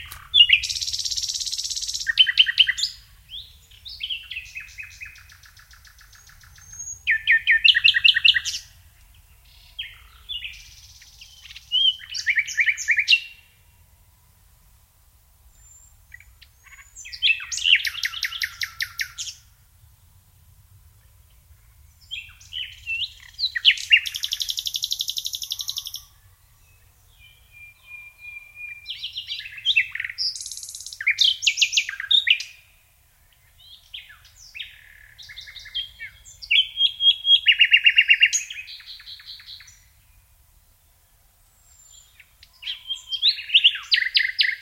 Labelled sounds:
Common Nightingale (Luscinia megarhynchos)
- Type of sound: song